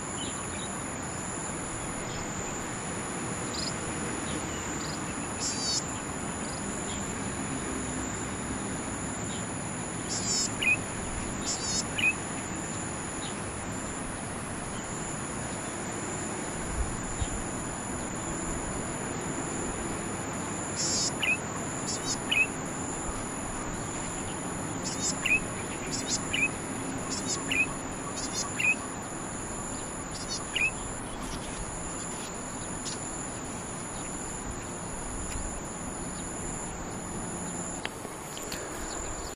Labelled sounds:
Golden-headed Cisticola (Cisticola exilis)
- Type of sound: song